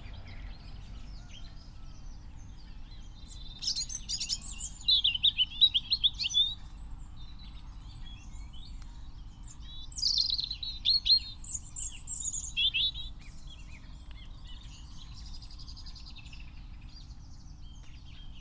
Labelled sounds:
European Robin (Erithacus rubecula)
- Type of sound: song